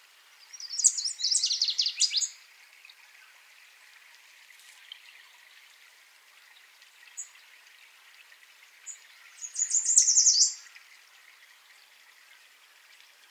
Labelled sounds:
American Yellow Warbler (Setophaga aestiva)